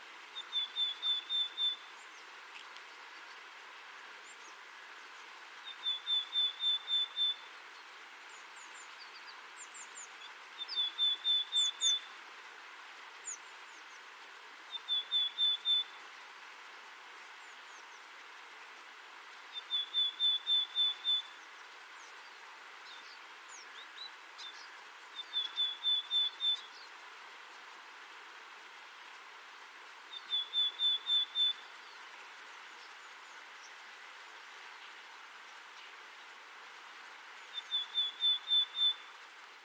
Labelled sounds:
Willow Tit (Poecile montanus)